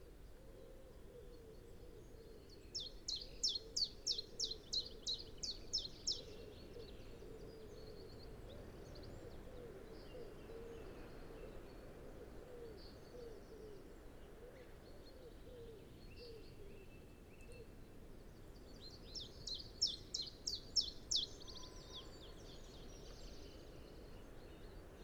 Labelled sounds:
Common Chiffchaff (Phylloscopus collybita)
- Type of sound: song
- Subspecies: collybita
- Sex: male
- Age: adult
- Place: Ryedale District (near West Lutton), North Yorkshire, England, United Kingdom
- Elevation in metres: 100
- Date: 2022-04-16 06:17